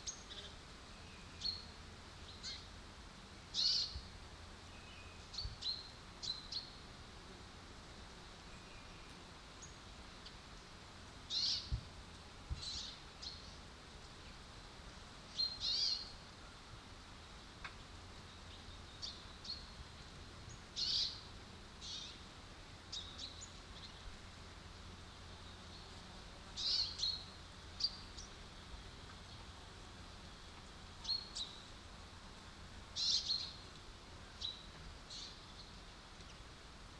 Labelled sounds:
Brambling (Fringilla montifringilla)
- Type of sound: call